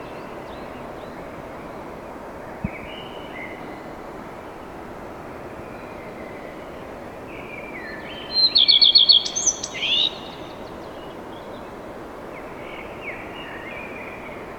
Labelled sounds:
Common Redstart (Phoenicurus phoenicurus)
- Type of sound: song